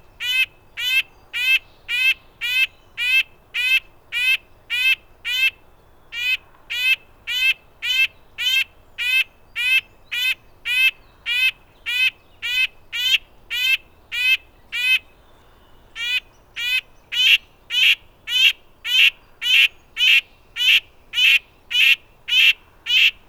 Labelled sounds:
Red-breasted Nuthatch (Sitta canadensis)
- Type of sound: song?